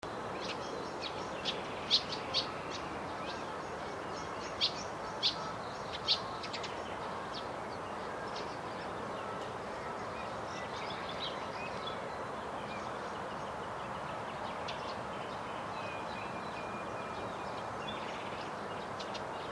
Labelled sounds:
Eurasian Tree Sparrow (Passer montanus)
- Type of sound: call, flight call
- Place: parque del alamillo, sevilla, andalucía, Spain
- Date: 2015-05-10